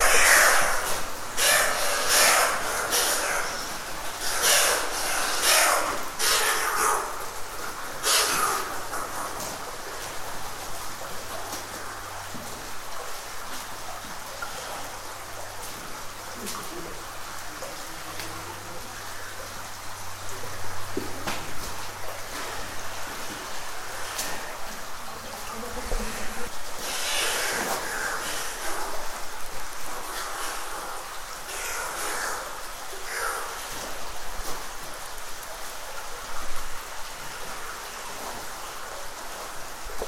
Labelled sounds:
Oilbird (Steatornis caripensis)
- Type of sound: call, song
- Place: Reserva Natural Cañon del Río Claro “ El Refugio”, Antioquia, Colombia
- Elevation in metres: 440
- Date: 2012-09-04 16:30